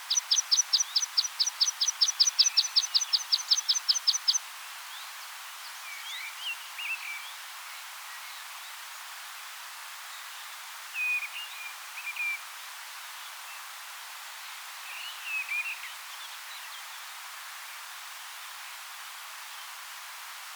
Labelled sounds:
Meadow Pipit (Anthus pratensis)
- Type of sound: song